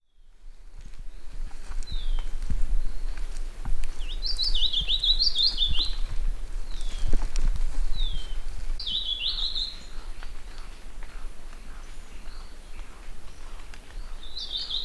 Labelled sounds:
Brown-capped Vireo (Vireo leucophrys)
- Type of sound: song
- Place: Finca Buenos Aires, Vereda Los Alpes, Recetor, Casanare, Colombia
- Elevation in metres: 2050
- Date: 2015-04-11 12:10